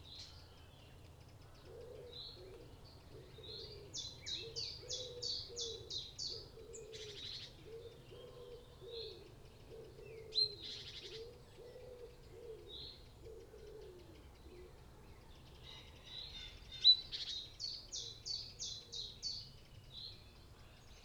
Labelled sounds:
Common Chiffchaff (Phylloscopus collybita)
- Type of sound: song